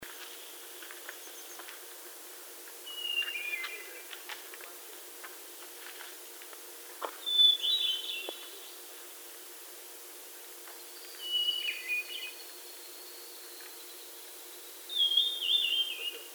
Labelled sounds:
Hermit Thrush (Catharus guttatus)
- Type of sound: song
- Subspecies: auduboni
- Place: South Fork Cave Creek Canyon, Chiricahua Mountains, Cochise County, Arizona, United States
- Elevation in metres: 1700
- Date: 1990-07-03
- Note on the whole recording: Natural song from a male in understory of semi-humid sycamore-oak-juniper-pine vegetation near creek